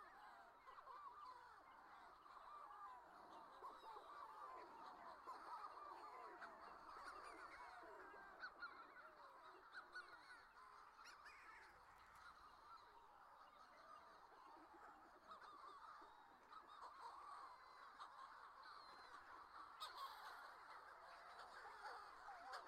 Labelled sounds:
Manx Shearwater (Puffinus puffinus)
- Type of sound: call